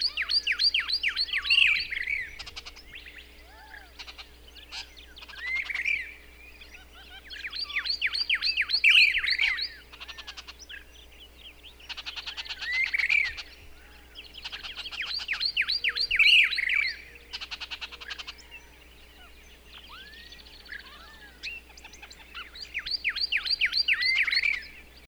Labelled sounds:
Bullock's Oriole (Icterus bullockii)